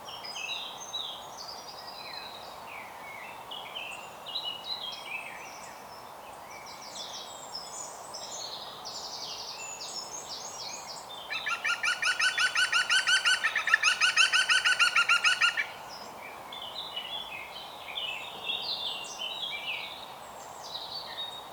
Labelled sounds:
European Green Woodpecker (Picus viridis)